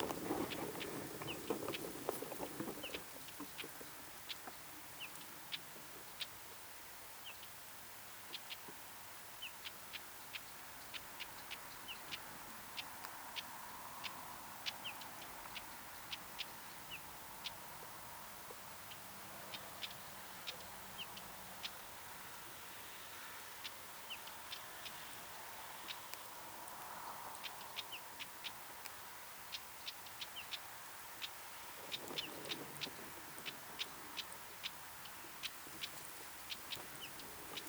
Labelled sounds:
Booted Warbler (Iduna caligata)